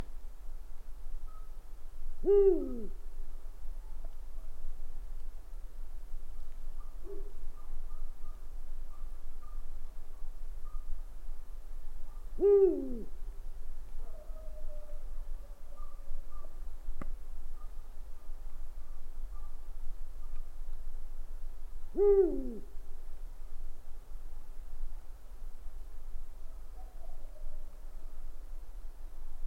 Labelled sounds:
Eurasian Eagle-Owl (Bubo bubo)
- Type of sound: song
- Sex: male
- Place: Gmina Szczawnica (near Szczawnica), nowotarski, małopolskie, Poland
- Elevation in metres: 550
- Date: 2018-03-21 04:00